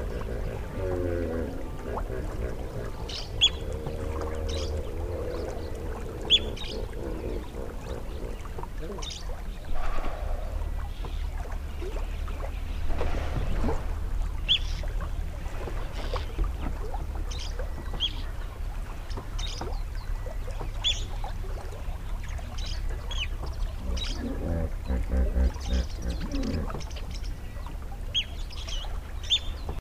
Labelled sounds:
White-crowned Lapwing (Vanellus albiceps)
- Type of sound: call